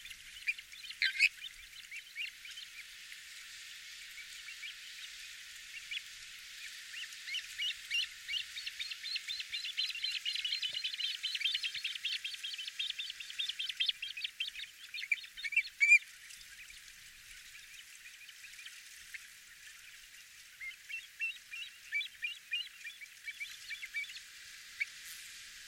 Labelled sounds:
Western Grebe (Aechmophorus occidentalis)
- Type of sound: begging call, song
- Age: juvenile
- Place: Quill Lakes, Road 640, SK, Canada
- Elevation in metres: 500
- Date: 2015-08-02 13:15
- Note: Recorded with Sennheiser ME66 /K6 and Olympus LS-14. Same group of individuals as XC292675 and XC292676. Modifications: Removed frequency band 0-1700 Hz